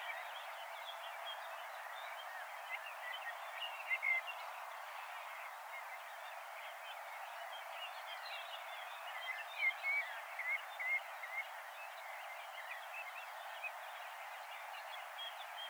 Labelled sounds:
Common Blackbird (Turdus merula)
- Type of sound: song